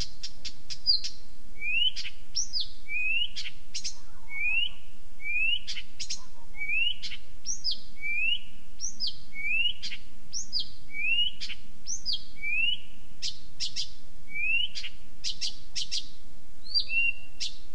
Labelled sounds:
Blyth's Reed Warbler (Acrocephalus dumetorum)
- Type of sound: song